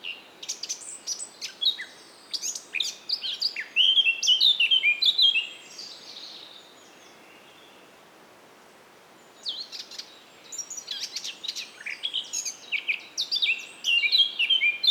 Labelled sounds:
Eurasian Blackcap (Sylvia atricapilla)
- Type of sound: song